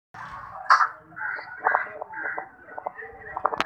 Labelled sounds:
House Crow (Corvus splendens)
- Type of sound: call
- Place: kwakilusu, oloitoktok, Kenya
- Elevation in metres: 1400
- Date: 2018-07-03 14:03
- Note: two individual out of their normal coast range